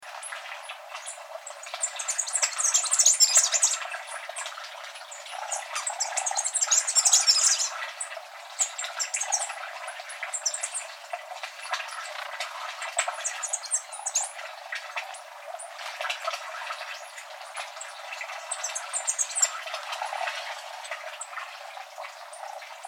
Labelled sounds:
Masked Flowerpiercer (Diglossa cyanea)
- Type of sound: song
- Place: Reserva Yanacocha, Volcan Pichincha, Pichincha, Ecuador
- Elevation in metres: 3500
- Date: 2014-07-02 07:30